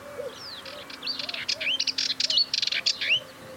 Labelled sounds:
Sardinian Warbler (Curruca melanocephala)
- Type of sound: song
- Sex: male
- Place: Province de Boulemane, Fès-Meknès, Morocco
- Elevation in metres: 950
- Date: 2020-03-28 09:55